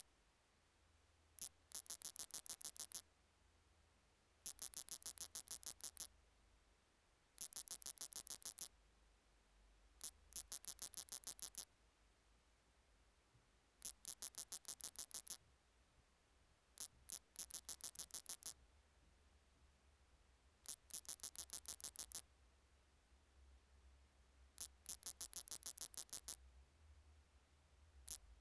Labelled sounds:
Aegean Bright Bush-cricket (Poecilimon aegaeus)
- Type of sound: calling song